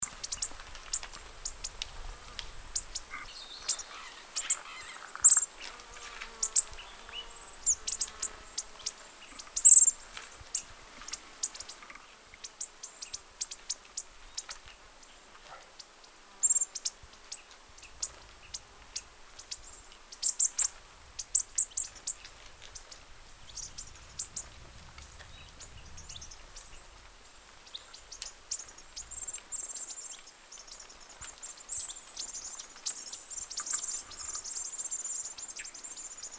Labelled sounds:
American Bushtit (Psaltriparus minimus)
- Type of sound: call
- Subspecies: iulus
- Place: Oaxaca, Teotitlan de Valle, Mexico
- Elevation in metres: 1800
- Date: 2015-03-29 14:04
- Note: scattered foraging group